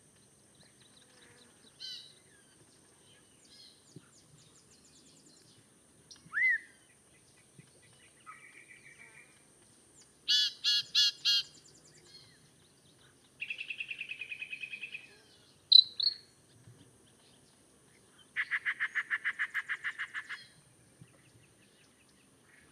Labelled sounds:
Yellow-breasted Chat (Icteria virens)
- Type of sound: song